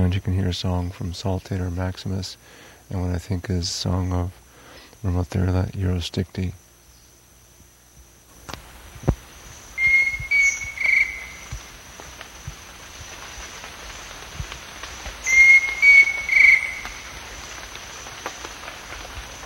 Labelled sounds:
Pheasant Cuckoo (Dromococcyx phasianellus)
- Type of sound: song